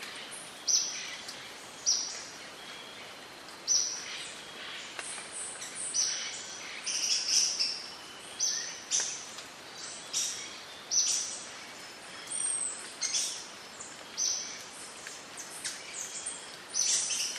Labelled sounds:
Ornate Flycatcher (Myiotriccus ornatus)
- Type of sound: call